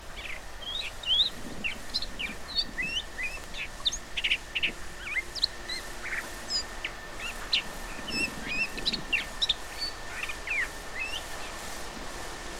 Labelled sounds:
Curve-billed Thrasher (Toxostoma curvirostre)
- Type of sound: song
- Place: Laguna Atascosa, TX, United States
- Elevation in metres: 0
- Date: 2000-06-11 10:00
- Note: ID certainty 90%. (Archiv. tape 105 side B track 36 seq. A)